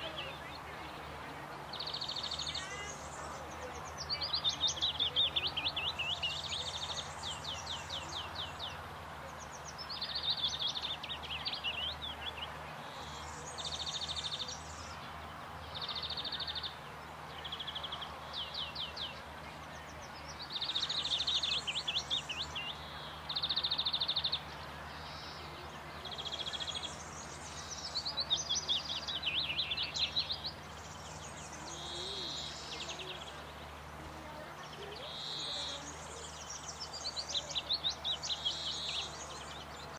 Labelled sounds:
Willow Warbler (Phylloscopus trochilus)
- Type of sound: subsong